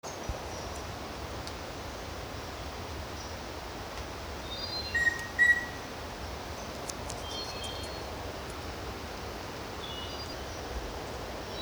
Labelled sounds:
Rufous-breasted Antthrush (Formicarius rufipectus)
- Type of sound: song
- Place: Reserva Natural Río Ñambí, Vereda el Barro, Altaquer, Barbacoas, Nariño, Colombia
- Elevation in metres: 1400
- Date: 2018-07-29 08:00